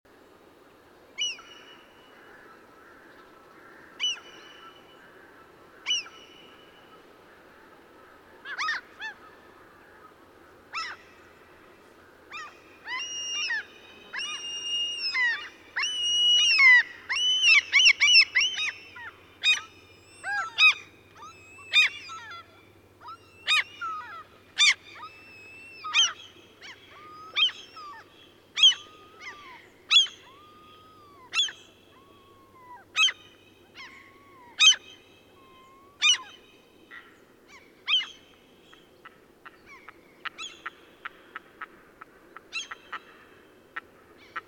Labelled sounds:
Common Gull (Larus canus)
- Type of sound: call
- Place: Knuthöjdmossen, Hällefors Närke, Sweden
- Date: 2010-07-19